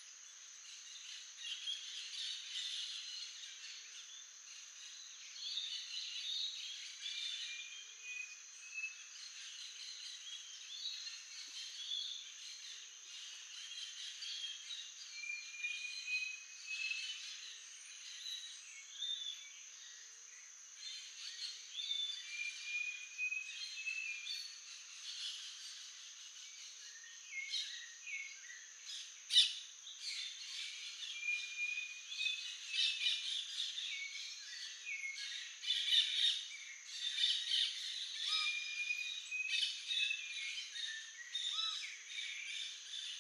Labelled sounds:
Striped Cuckoo (Tapera naevia)
- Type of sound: song